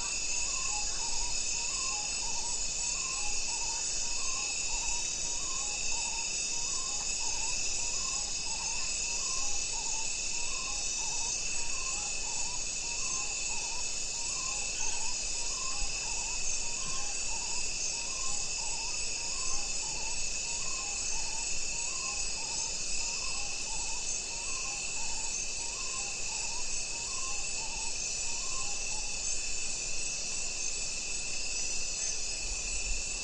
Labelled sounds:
Starred Wood Quail (Odontophorus stellatus)
- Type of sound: song